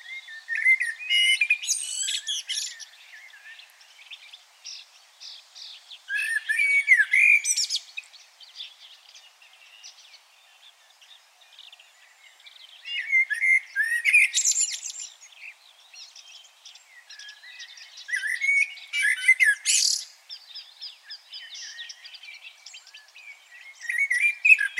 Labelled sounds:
Common Blackbird (Turdus merula)
- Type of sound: song